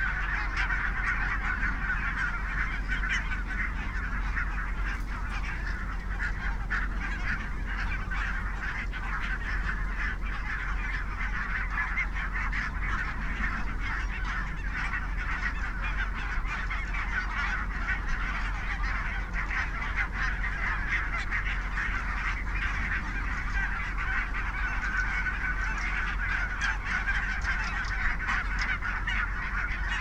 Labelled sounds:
Barnacle Goose (Branta leucopsis)